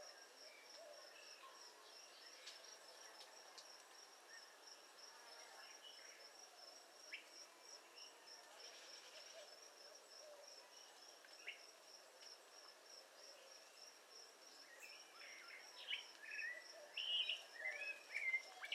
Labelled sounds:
Rufous-backed Thrush (Turdus rufopalliatus)
- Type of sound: song